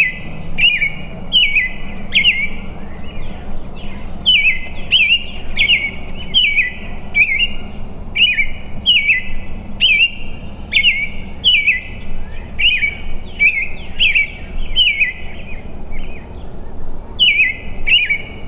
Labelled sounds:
American Robin (Turdus migratorius)
- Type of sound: song